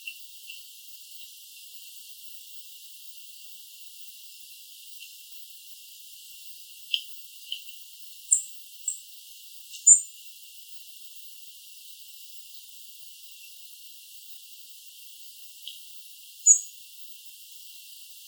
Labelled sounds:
Song Thrush (Turdus philomelos)
- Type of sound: call